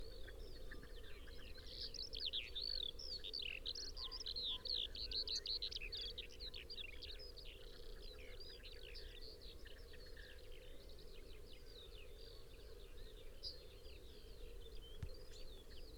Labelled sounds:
Eurasian Skylark (Alauda arvensis)
- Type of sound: song
- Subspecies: arvensis
- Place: Ryedale District, (near Helperthorpe), North Yorkshire, England, United Kingdom
- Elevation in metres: 80
- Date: 2019-03-24 05:50